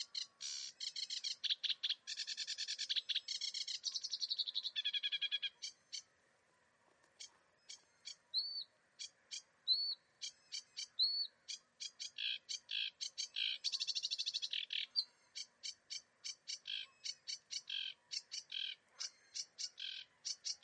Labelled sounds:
Sedge Warbler (Acrocephalus schoenobaenus)
- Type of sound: song